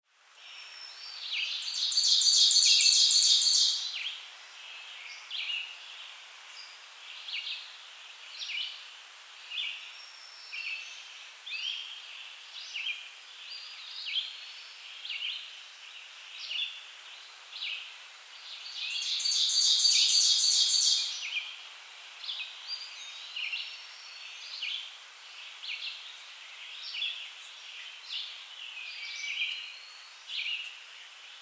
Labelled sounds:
Ovenbird (Seiurus aurocapilla)
- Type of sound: song
- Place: George Montgomery Sanctuary, Brome-Missisquoi, Québec, Canada
- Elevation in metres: 70
- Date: 2016-05-25 06:49